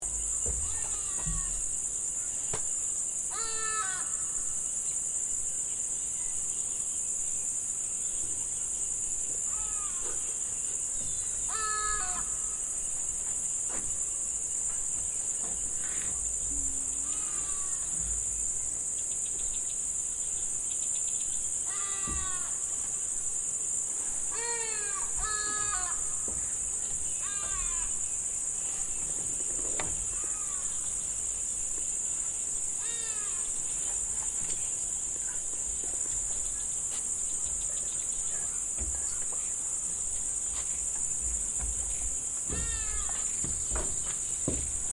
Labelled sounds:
Hadada Ibis (Bostrychia hagedash)
- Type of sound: song
- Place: Lobeke National Park, Gran Savanna, platform, Cameroon
- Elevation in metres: 400
- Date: 2019-03-14 16:30